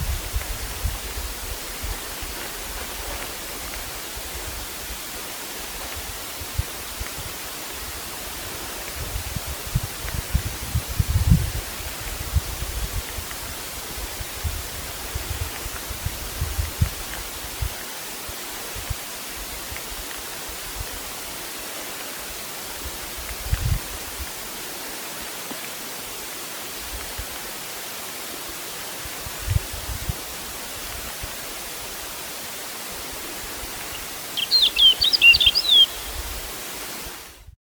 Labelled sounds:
Snow Bunting (Plectrophenax nivalis)
- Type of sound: song